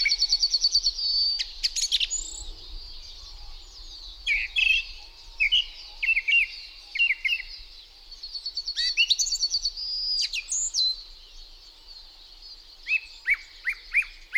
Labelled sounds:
Song Thrush (Turdus philomelos)
- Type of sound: song